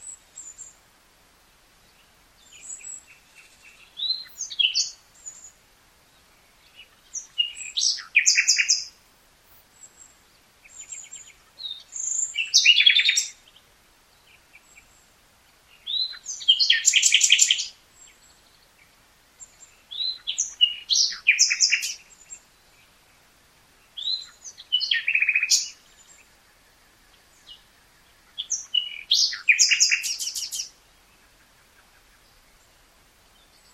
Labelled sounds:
Common Nightingale (Luscinia megarhynchos)
- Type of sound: song